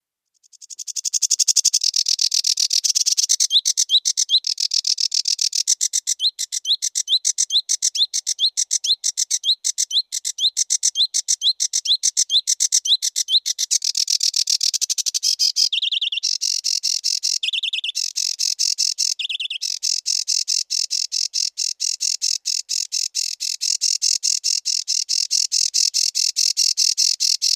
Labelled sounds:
Sedge Warbler (Acrocephalus schoenobaenus)
- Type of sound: song
- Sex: male
- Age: adult
- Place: Great Britain (near Capheaton), Northumberland, England, United Kingdom
- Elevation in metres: 190
- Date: 2008-06-04 08:00
- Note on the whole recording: very close, mic 5 cm from bird on song perch